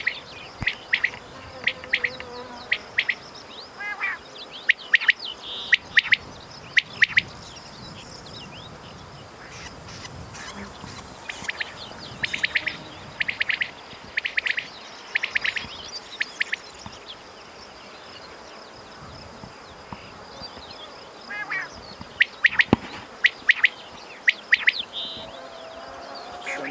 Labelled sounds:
Common Quail (Coturnix coturnix)
- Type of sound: song
- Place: Şahbuz, Nakhchivan Autonomous Republic, Azerbaijan
- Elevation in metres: 2300
- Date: 2017-06-09 11:30
- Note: At least two males in territorial dispute